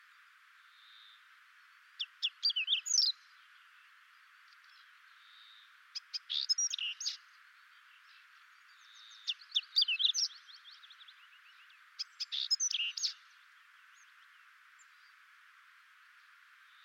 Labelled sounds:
Whinchat (Saxicola rubetra)
- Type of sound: song
- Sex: male
- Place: Salangen, Troms, Norway
- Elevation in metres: 30
- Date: 2006-06-04 05:30